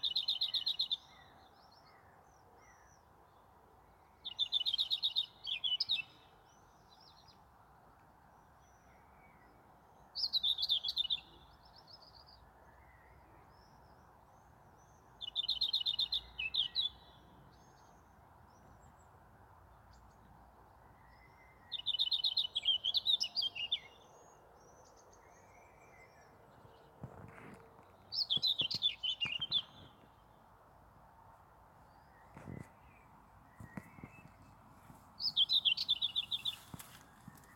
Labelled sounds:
Common Whitethroat (Curruca communis)
- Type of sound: song